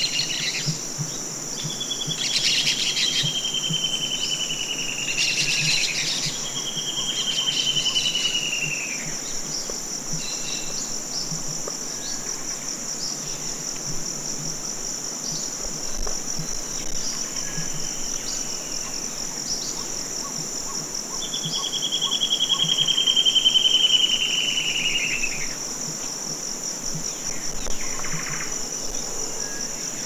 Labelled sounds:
White-browed Antbird (Myrmoborus leucophrys)
- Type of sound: song